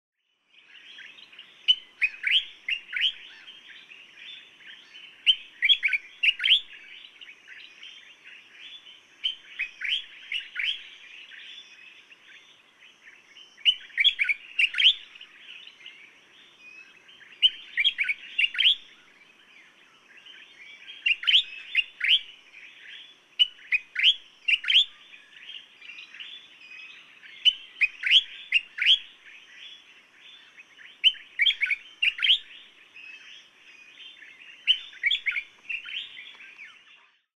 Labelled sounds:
Common Bulbul (Pycnonotus barbatus)
- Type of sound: song
- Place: Serrekunda, Kanifing Municipal Council, Banjul, Gambia
- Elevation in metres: 0
- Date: 2018-06-18 06:15